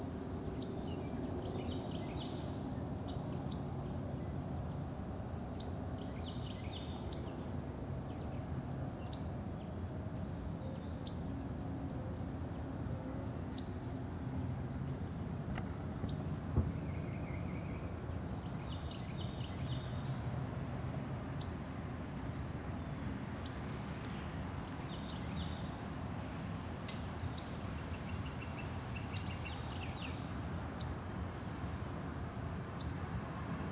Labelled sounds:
Painted Bunting (Passerina ciris)
- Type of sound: call
- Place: Red River National Wildlife Refuge- Headquarters Unit, Bossier Parish, Louisiana, United States
- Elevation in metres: 50
- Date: 2014-08-03 06:44
- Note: Green "female-type". Call more metallic than usual- a "peent" instead of usual flatter "peet". Calling from near top of med-sized pecan adjacent headquarters building